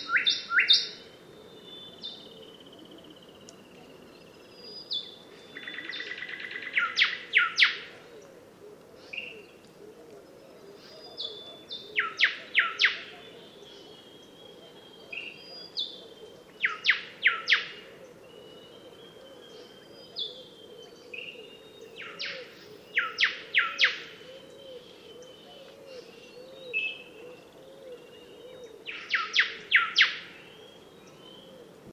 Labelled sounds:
Melanesian Whistler (Pachycephala chlorura)
- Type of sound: song